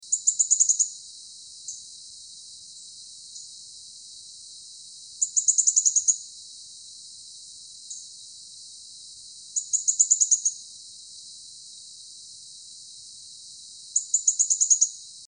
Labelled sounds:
Red-headed Tanager (Piranga erythrocephala)
- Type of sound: song
- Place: Barranca Rancho Liebre, Sinaloa, Mexico
- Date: 1999-11-18
- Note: filtered; in response to playback